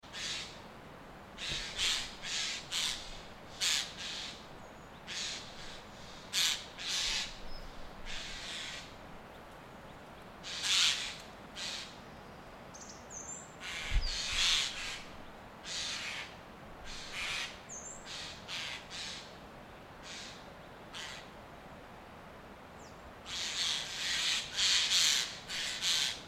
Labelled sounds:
Eurasian Jay (Garrulus glandarius)
- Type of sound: alarm call
- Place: Sierra de Béjar (near Candelario), Salamanca, Castilla y León, Spain
- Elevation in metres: 1240
- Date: 2022-01-10 11:30
- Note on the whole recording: Son varios, al menos cuatro los arrendajos que interviene